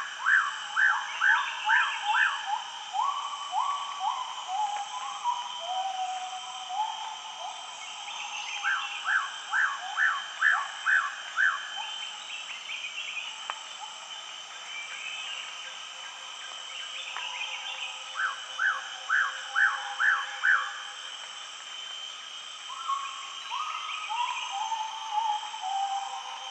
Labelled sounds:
Greater Racket-tailed Drongo (Dicrurus paradiseus)
- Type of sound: song